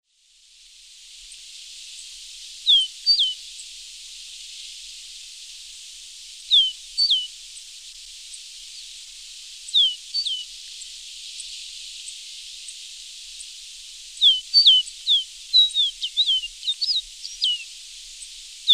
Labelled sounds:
Chestnut Seedeater (Sporophila cinnamomea)
- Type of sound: song
- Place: Gualeguaychu, Entre Rios, Argentina
- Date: 2001-02-12